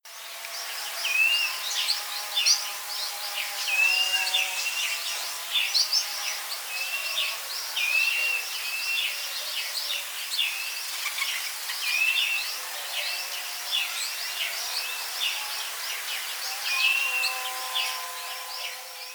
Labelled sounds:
Blue-naped Mousebird (Urocolius macrourus)
- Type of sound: call
- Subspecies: abyssinicus
- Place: Hargeisa City, Somaliland, Somalia
- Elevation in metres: 1300
- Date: 2014-04-01 18:00